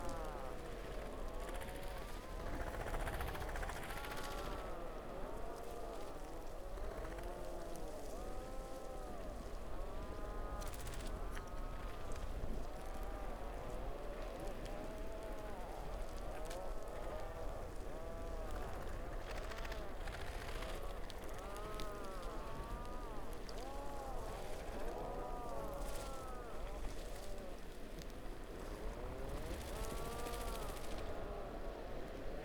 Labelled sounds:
Atlantic Puffin (Fratercula arctica)
- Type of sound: call
- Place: Marloes and St. Brides, Pembrokeshire, Wales, United Kingdom
- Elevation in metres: 20
- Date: 2016-05-16 21:38
- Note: Puffin calls and wing beats ... not filtered ... parabolic ... birds circling the colony